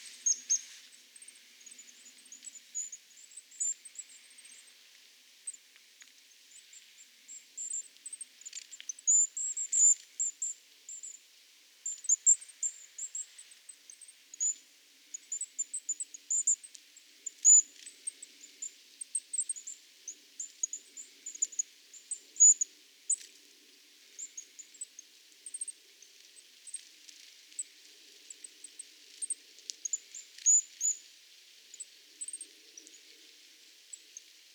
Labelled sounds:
European Crested Tit (Lophophanes cristatus)
- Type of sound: flight call
- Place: Poigny-la-Forêt, Yvelines, Île-de-France, France
- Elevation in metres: 170
- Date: 2023-01-21 08:00